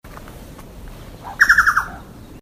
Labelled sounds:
Chucao Tapaculo (Scelorchilus rubecula)
- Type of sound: song
- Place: Parque Nacional Chiloe, Chiloe, X Región, Chile
- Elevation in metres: 10
- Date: 2017-01-01 07:00
- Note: About 10ft away on ground in dense forest understory. Amplified with Audacity